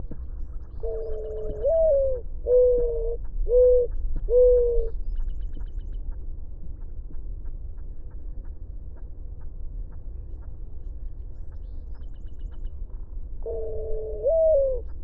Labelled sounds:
Mourning Dove (Zenaida macroura)
- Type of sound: song
- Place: General Bravo, Nuevo León, Mexico
- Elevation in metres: 260
- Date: 2017-07-16 08:00